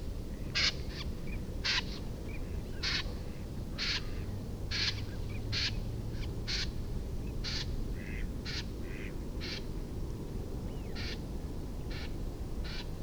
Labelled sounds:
Common Snipe (Gallinago gallinago)
- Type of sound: flight call